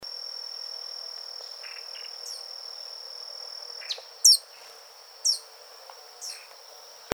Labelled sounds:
Scale-throated Hermit (Phaethornis eurynome)
- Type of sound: flight call
- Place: Parque Estadual Intervales, SP, Brazil
- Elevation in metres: 850
- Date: 2011-02-15 14:15
- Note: Natural call of bird flying along hillside with grass and scrub under scattered trees